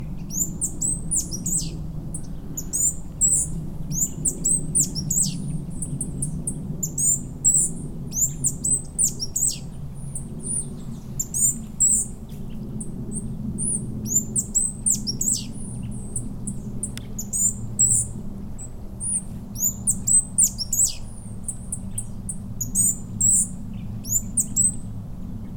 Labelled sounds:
Green-striped Brushfinch (Arremon virenticeps)
- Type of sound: song
- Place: Parque las maravillas, Topilejo, Mexico
- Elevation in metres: 2900
- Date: 2019-03-06 05:30